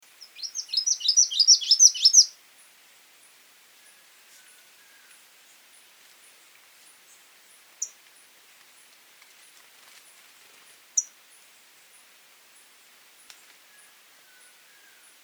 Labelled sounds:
Slate-throated Whitestart (Myioborus miniatus)
- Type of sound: song
- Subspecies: verticalis
- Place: Utuana NR, Loja, Ecuador
- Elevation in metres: 2500
- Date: 2018-03-27